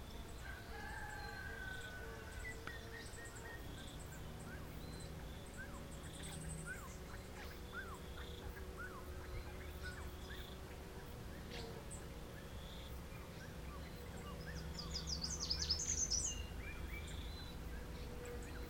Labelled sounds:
Chestnut-capped Warbler (Basileuterus delattrii)